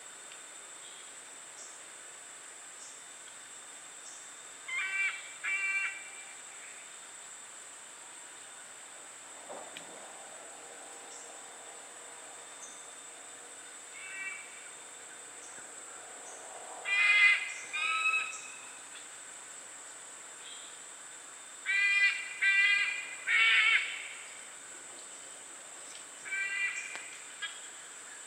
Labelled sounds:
White-bellied Sea Eagle (Haliaeetus leucogaster)
- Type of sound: call
- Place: Penang NP, Penang Island (near Tanjung Bungah), Penang, Malaysia
- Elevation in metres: 70
- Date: 2020-02-12 09:30
- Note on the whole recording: edge of a rainforest